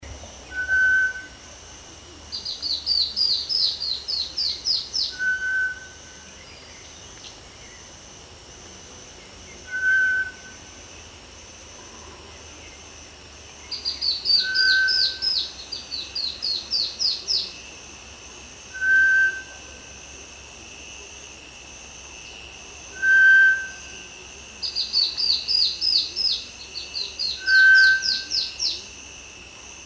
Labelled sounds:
Black-throated Antbird (Myrmophylax atrothorax)
- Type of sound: song
- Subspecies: metae
- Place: Finca La Pradera, Parroquia Remolinos, Municipio Puerto Lopez, Meta, Colombia
- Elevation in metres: 400
- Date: 2000-04-21